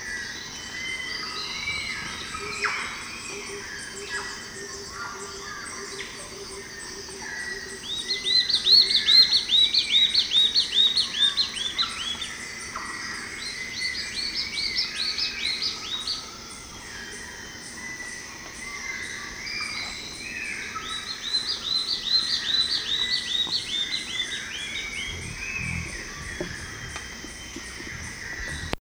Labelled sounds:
Spot-backed Antbird (Hylophylax naevius)